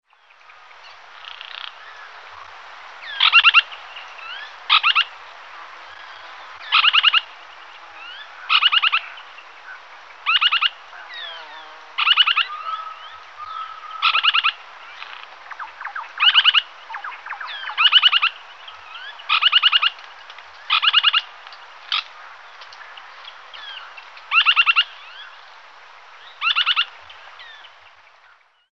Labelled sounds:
Cinereous-breasted Spinetail (Synallaxis hypospodia)
- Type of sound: song
- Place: Santa Isabel, Transpantaneira, Brazil
- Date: 1997-09-07